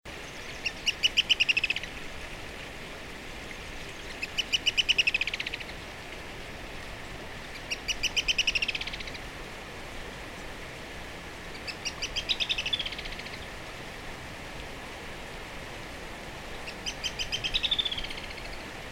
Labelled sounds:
Creamy-crested Spinetail (Cranioleuca albicapilla)
- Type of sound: call, song
- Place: Ollantaytambo, Urubamba, Cuzco 6 or 7 Km on Occobamba Carterra in the village, Peru
- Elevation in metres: 3300
- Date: 2010-12-29 13:00
- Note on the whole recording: The bird was near a stream and along the wooded patch kept calling continuously for quite sometime